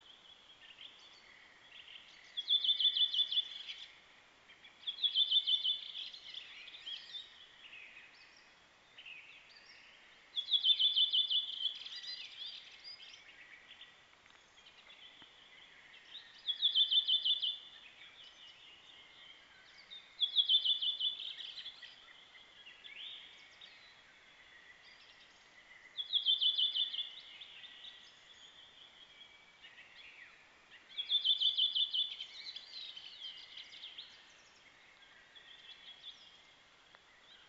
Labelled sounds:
Redwing (Turdus iliacus)
- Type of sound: song
- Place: Gornomariyskiy rayon, Mari El Republic, Russian Federation
- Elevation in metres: 90
- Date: 2013-04-28 04:30